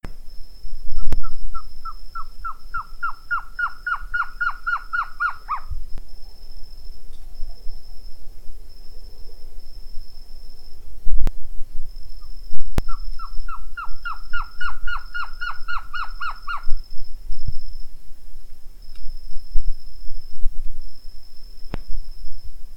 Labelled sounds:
Surucua Trogon (Trogon surrucura)
- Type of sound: song
- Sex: male
- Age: adult
- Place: Santa Rita do Novo Destino, Goiás, Chácara Jayrson, Brazil
- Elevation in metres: 500
- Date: 2021-01-04 7:48